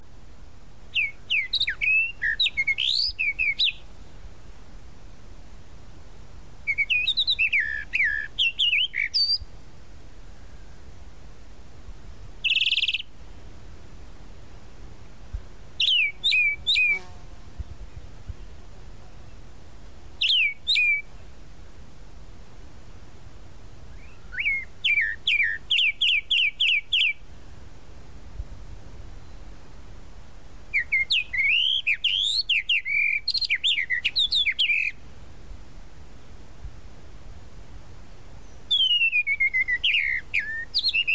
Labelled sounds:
Tropical Mockingbird (Mimus gilvus)
- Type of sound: song
- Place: Armação dos Búzios, Brazil
- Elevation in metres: 20
- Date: 2009-12-23 08:30